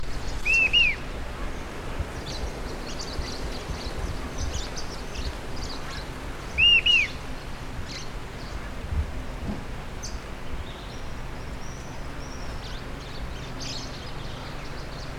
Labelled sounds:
Yellow-crowned Tyrannulet (Tyrannulus elatus)
- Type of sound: song
- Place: Manaus, Amazonas, Brazil
- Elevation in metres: 60
- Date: 2016-10-19 07:00